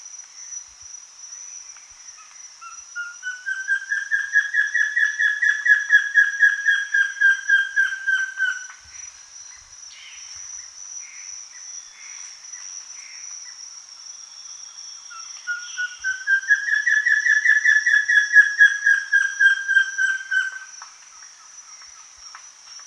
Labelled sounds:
Buff-throated Woodcreeper (Xiphorhynchus guttatus)
- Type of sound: song